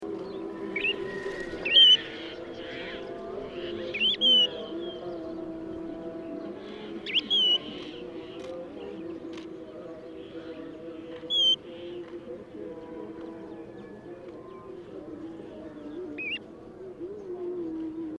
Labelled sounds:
Pacific Golden Plover (Pluvialis fulva)
- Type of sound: flight call
- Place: Wamm Farms, Dibba Al Fujairah, Fujairah, United Arab Emirates
- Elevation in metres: 20
- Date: 2021-12-17 13:30